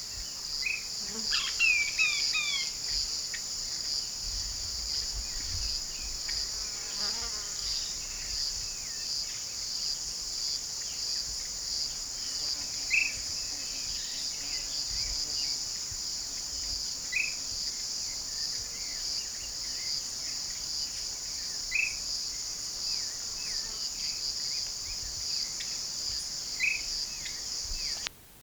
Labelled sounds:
Short-crested Flycatcher (Myiarchus ferox)
- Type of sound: song